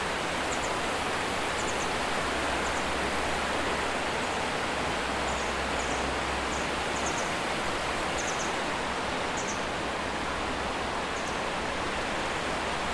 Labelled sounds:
Grey Wagtail (Motacilla cinerea)
- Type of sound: call
- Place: Vilac (near Santa Gemma), Lérida, Cataluña, Spain
- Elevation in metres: 950
- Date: 2020-07-12 16:00